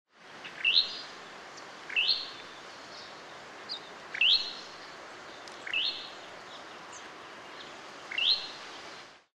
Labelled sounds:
Singing Cisticola (Cisticola cantans)
- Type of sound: song
- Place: Tujering, Gambia
- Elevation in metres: 20
- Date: 2018-06-25 08:00